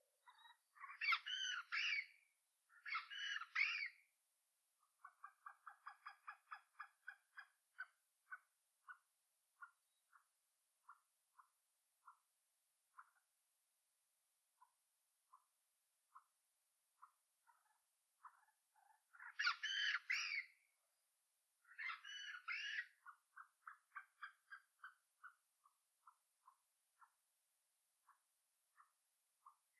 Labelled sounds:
White-tailed Ptarmigan (Lagopus leucura)
- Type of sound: call
- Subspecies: peninsularis
- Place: Yukon, Unorganized, Yukon, Yukon Territory, Canada
- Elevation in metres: 1700
- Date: 2017-06-02 04:15